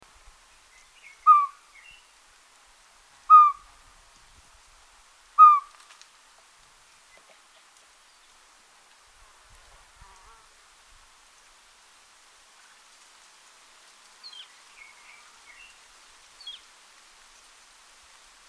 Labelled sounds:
Baja Pygmy Owl (Glaucidium hoskinsii)
- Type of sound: call
- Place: Sierra Las Pirras, Baja California Sur, Mexico
- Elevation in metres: 1100
- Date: 2015-05-01 10:10